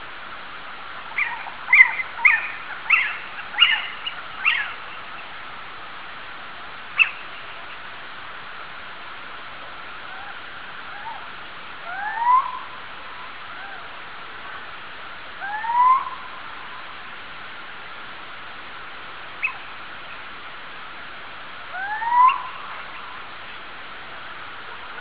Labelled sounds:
Little Owl (Athene noctua)